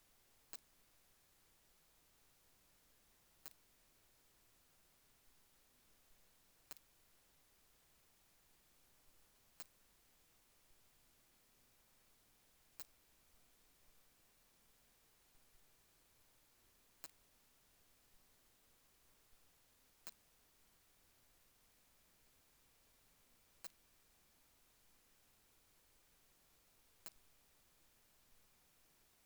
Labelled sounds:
Bellied Bright Bush-cricket (Poecilimon thoracicus)
- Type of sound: ? calling song